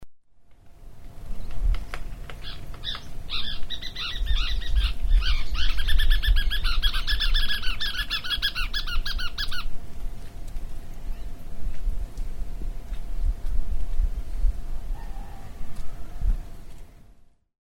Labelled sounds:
White-whiskered Spinetail (Synallaxis candei)
- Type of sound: song
- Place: Parque Nacional Cerro Saroche, Lara, Venezuela
- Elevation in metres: 800
- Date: 2014-03-16 15:30